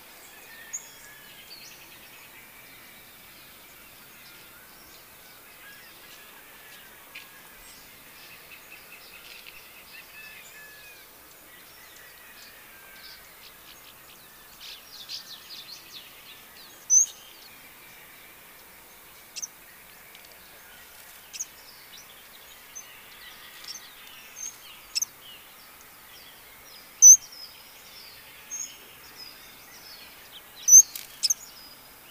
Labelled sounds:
Pacific-slope Flycatcher (Empidonax difficilis)